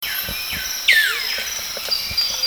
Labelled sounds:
Buff-throated Woodcreeper (Xiphorhynchus guttatus)
- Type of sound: call
- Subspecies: guttatoides
- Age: adult
- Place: Purus River, Boca do Acre, State of Amazonas, Brazil
- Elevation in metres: 150
- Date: 2017-06-24 07:00
- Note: FCF02205 - Fonoteca Casa da Floresta